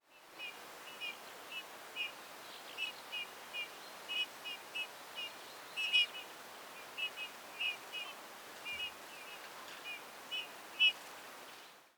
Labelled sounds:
Eurasian Bullfinch (Pyrrhula pyrrhula)
- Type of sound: flight call, autumn call
- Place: Sääre, Saaremaa Parish, Saare County, Estonia
- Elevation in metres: 0
- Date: 2022-10-24 08:00